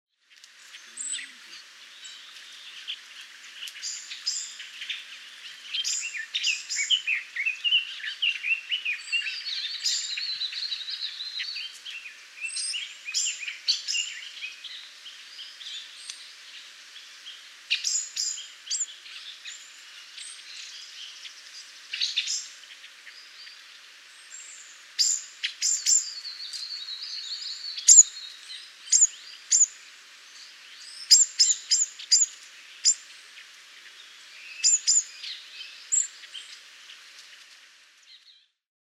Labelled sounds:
Tickell's Thrush (Turdus unicolor)
- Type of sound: call
- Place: Sattal, Nainital, Uttarakhand, India
- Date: 2019-04-13 17:00